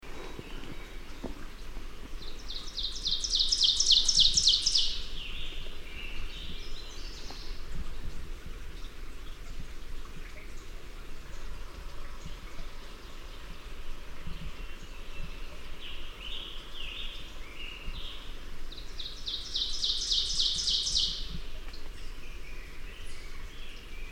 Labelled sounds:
Ovenbird (Seiurus aurocapilla)
- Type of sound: song
- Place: New York: Arnot Forest--Irish Hill, 2.6 km E Cayuta, United States
- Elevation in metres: 600
- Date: 2018-06-12 07:30